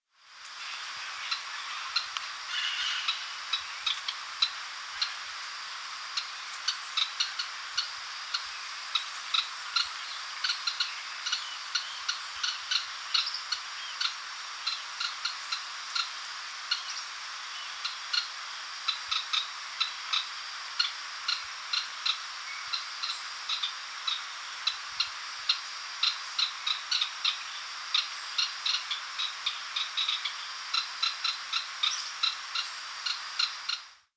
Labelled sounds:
Dark-breasted Spinetail (Synallaxis albigularis)
- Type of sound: call
- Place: Abra Patricia road, San Martín, Peru
- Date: 2007-12-31 10:20
- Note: ID certainty 100%. (Archiv. tape 524 side A track 23 seq. A)